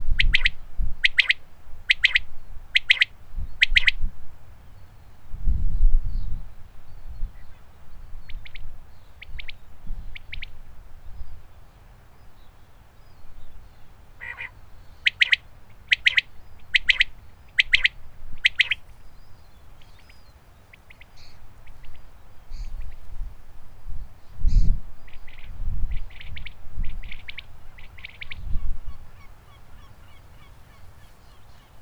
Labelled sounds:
Common Quail (Coturnix coturnix)
- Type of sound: song
- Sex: male
- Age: adult
- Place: Serra de Santiago, Praia da Vitória, Azores, Portugal
- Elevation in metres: 60
- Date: 2023-07-16 18:30